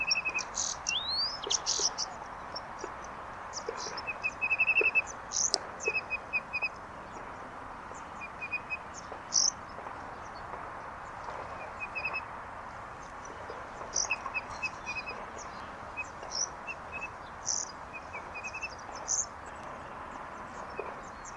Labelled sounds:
European Stonechat (Saxicola rubicola)
- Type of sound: aberrant, song
- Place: Sítio de Cabanas, São Vicente, Braga, Braga, Portugal
- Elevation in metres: 150
- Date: 2024-03-21 10:34